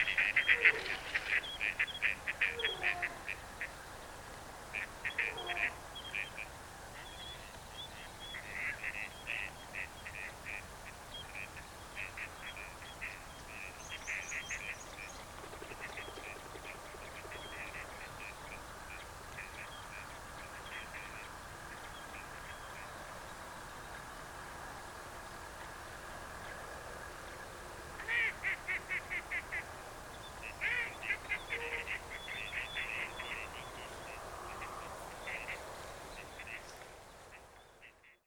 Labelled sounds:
Gadwall (Mareca strepera)
- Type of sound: call